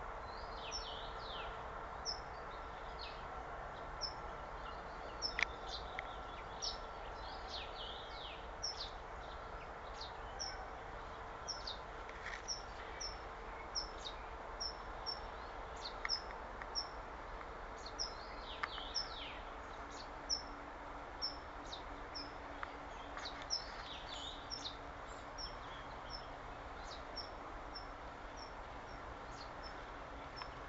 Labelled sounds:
Tree Pipit (Anthus trivialis)